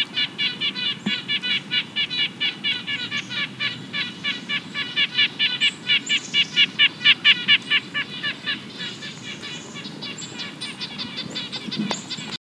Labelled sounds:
Red-breasted Nuthatch (Sitta canadensis)
- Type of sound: call